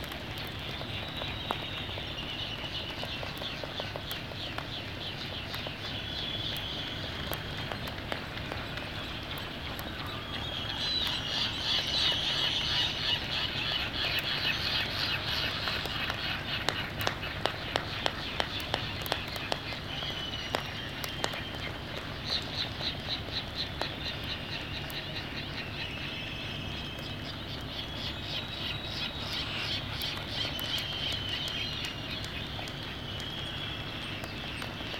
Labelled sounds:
Laysan Albatross (Phoebastria immutabilis)